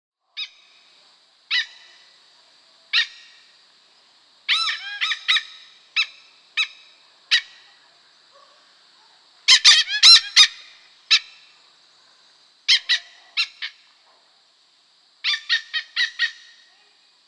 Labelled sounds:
Oriental Pied Hornbill (Anthracoceros albirostris)
- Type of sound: call
- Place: Rainforest Discovery Center, Sepilok, Sabah, Borneo, Malaysia
- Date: 2017-02-10 16:00